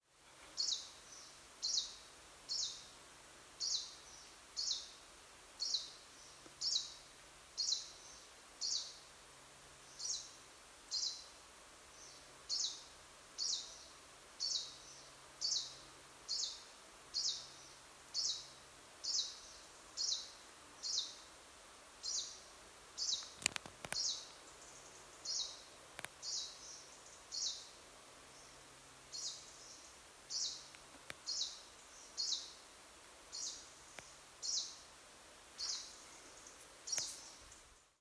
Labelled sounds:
Greenish Warbler (Phylloscopus trochiloides)
- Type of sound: call
- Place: Eurajoki, Säppi, Finland
- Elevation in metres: 0
- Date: 2019-07-17 14:00
- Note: Humid coniferous forest. The bird was constantly calling for days, but wasn't interested in playback, keeping distance. After-breeding behavior?